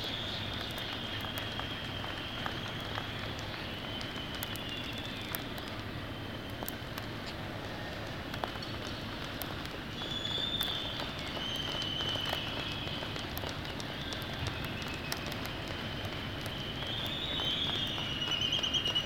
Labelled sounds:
Laysan Albatross (Phoebastria immutabilis)